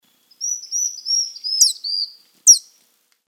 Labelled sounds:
Scale-throated Hermit (Phaethornis eurynome)
- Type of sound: flight call
- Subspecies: eurynome
- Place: Boraceia Biological Station, SP state, Brazil
- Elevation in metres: 825
- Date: 2000-04-06 08:31
- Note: Montane forest. Two calls by a bird hovering in front of a bromeliad